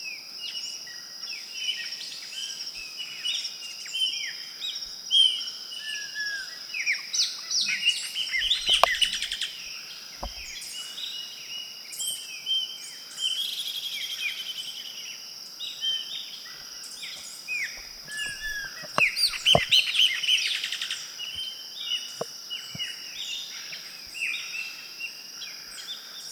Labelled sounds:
Chopi Blackbird (Gnorimopsar chopi)